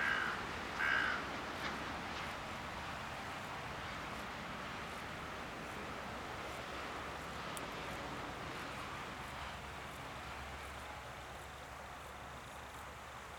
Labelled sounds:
Carrion Crow (Corvus corone)
- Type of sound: call